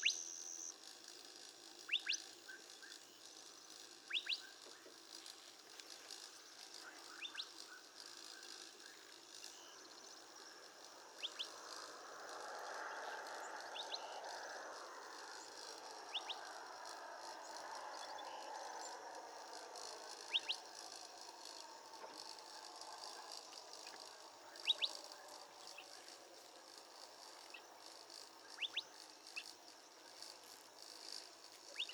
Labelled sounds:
Curve-billed Thrasher (Toxostoma curvirostre)
- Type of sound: call